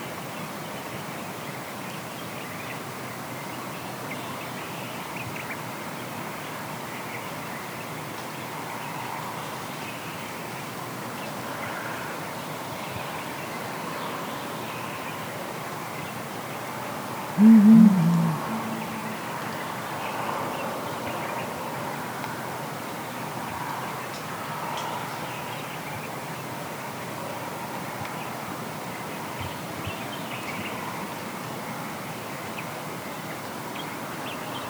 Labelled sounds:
Blakiston's Fish Owl (Bubo blakistoni)
- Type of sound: song